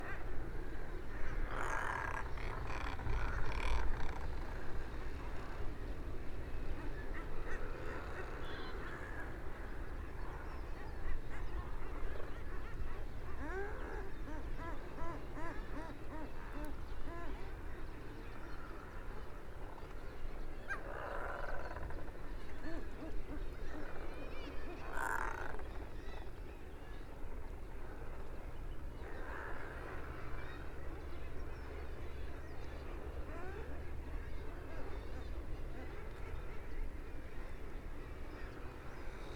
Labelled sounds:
Razorbill (Alca torda)
- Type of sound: call
- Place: Bempton, East Riding of Yorkshire, England, United Kingdom
- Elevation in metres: 70
- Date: 2016-04-10 06:18